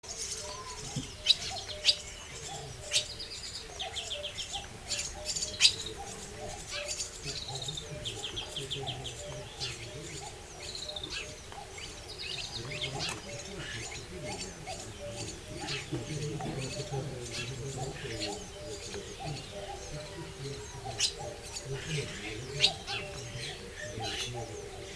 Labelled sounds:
Barn Swallow (Hirundo rustica)
- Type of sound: call
- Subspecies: gutturalis
- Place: Spasskiy rayon, Primorskiy kray, Russian Federation
- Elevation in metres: 80
- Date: 2015-05-23 06:30